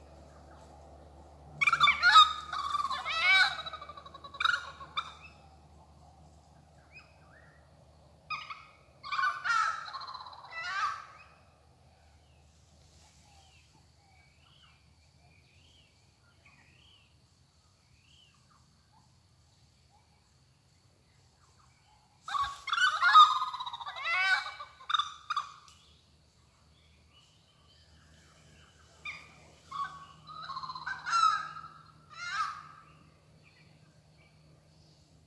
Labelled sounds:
Orange-footed Scrubfowl (Megapodius reinwardt)
- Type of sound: call, duet
- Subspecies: tumulus
- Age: adult
- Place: Batchelor, Coomalie Shire, Northern Territory, Australia
- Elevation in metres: 110
- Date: 2021-08-21 06:47
- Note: calls given during a period of territorial dispute between pairs